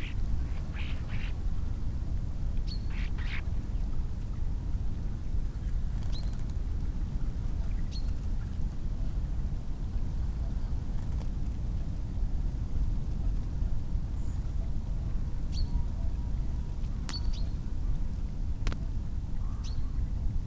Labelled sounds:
Common Starling (Sturnus vulgaris)